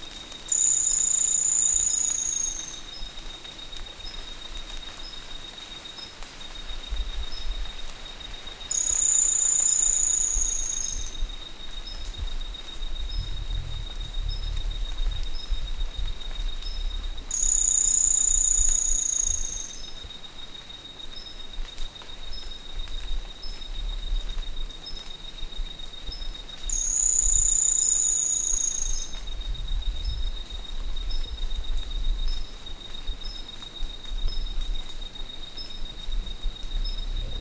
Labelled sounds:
Ochre-collared Piculet (Picumnus temminckii)
- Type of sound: song